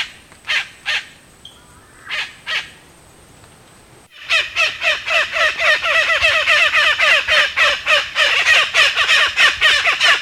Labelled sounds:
Solomons Cockatoo (Cacatua ducorpsii)
- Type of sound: call